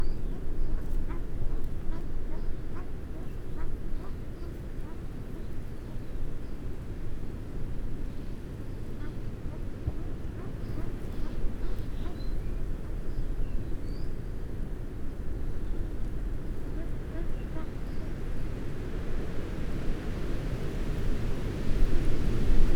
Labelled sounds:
Common Pheasant (Phasianus colchicus)
- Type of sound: call
- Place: Ryedale District (near Helperthorpe), North Yorkshire, England, United Kingdom
- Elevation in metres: 90
- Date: 2018-04-17 05:02